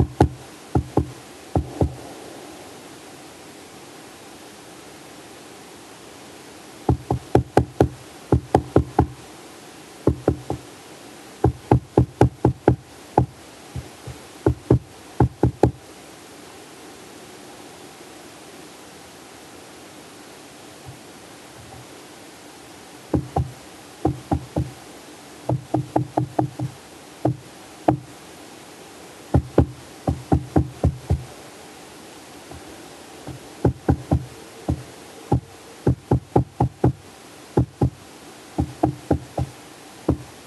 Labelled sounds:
Black Woodpecker (Dryocopus martius)
- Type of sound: drumming